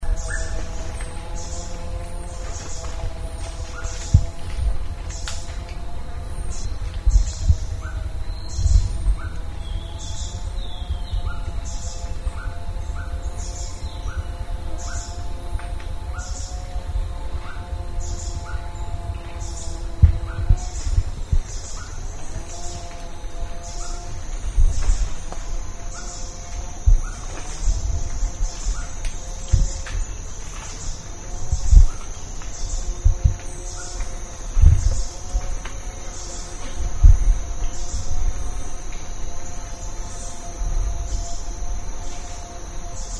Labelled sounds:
Lesser Violetear (Colibri cyanotus)
- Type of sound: song
- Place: San Bernardo (Cundinamarca), Colombia
- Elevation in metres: 2500
- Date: 2008-08-03